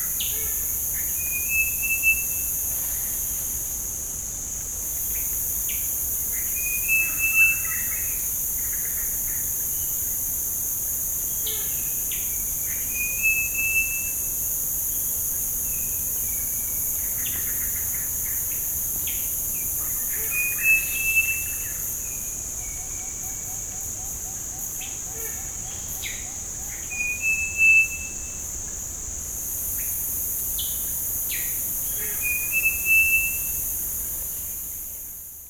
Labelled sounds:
Scaly-breasted Illadopsis (Illadopsis albipectus)
- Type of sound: song